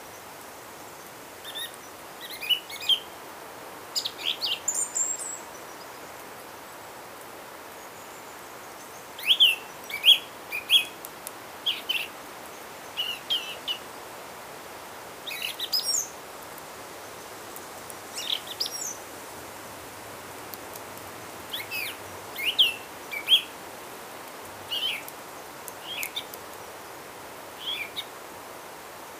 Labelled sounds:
Song Thrush (Turdus philomelos)
- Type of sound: song